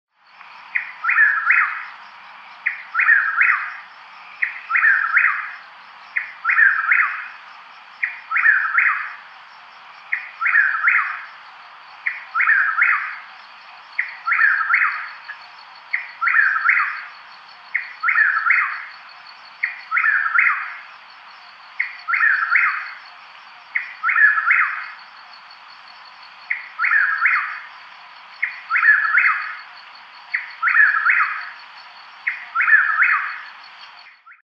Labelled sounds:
Chuck-will's-widow (Antrostomus carolinensis)
- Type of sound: song
- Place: Fort Smith, AR, United States
- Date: 1999-04-25 19:30
- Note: ID certainty 100%. (Archiv. tape 73 side A track 47 seq. A)